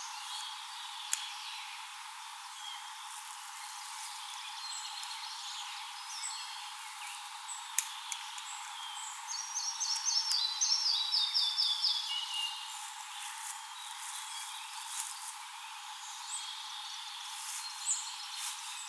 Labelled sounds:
Red-breasted Flycatcher (Ficedula parva)
- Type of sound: song